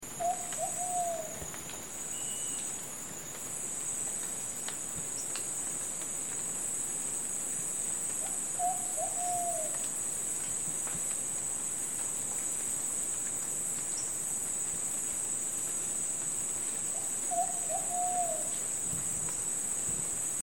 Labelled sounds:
Plumbeous Pigeon (Patagioenas plumbea)
- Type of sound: song
- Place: Agua clara, Buenaventura, Valle del Cauca, Colombia
- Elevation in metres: 110
- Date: 2018-01-02 17:00